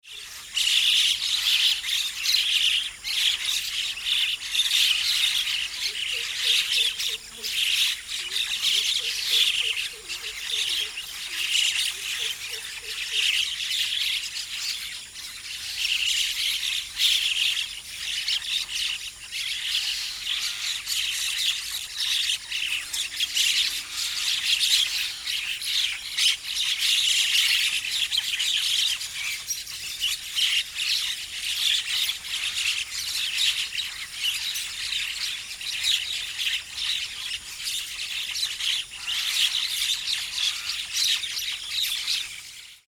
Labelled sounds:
Bank Myna (Acridotheres ginginianus)
- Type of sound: dawn chorus
- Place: Tetulia Upazila, Panchagarh, Rajshahi Division, Bangladesh
- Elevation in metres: 0
- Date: 2015-06-16 06:00